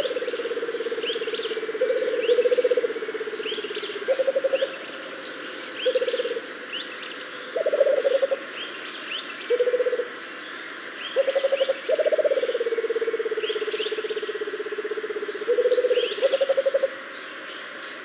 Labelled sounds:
Rufous-capped Motmot (Baryphthengus ruficapillus)
- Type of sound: song